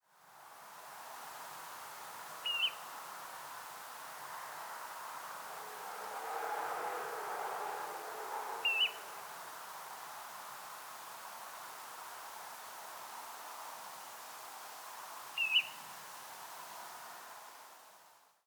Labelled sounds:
Common Ringed Plover (Charadrius hiaticula)
- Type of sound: nocturnal flight call
- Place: Tartu, Tartu City, Tartu maakond, Estonia
- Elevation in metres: 70
- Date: 2023-09-08 01:30